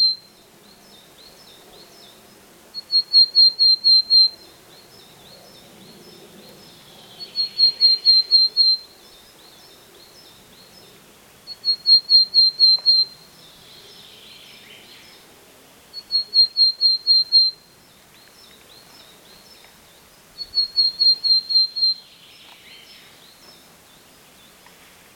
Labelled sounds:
Willow Tit (Poecile montanus)
- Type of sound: song